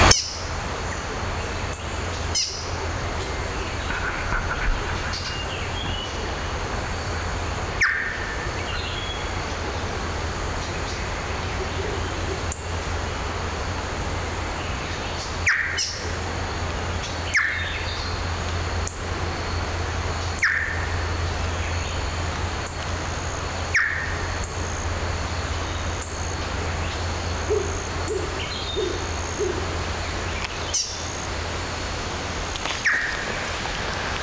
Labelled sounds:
Pink-billed Parrotfinch (Erythrura kleinschmidti)
- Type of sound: call
- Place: Colo-y-Suva, Fiji
- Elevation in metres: 160
- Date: 2023-07-24 12:00
- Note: Calls at 1.76, 12.58, 17.39, 18.93, 20.42, 22.73, 24.53, 26.13, 28.15 I did not make this recording. I have had a copy of this record since I first arrived in Fiji, in 2010 - given to me by colleagues at NatureFiji-MareqetiViti. I never knew where or who recorded it. Recently I received an unpublished manuscript about Pink-billed Parrotfinch that includes sonograms in the text and I was able to link the recordings to the accompanying text that identifies the date and location of the record. I hope that this is OK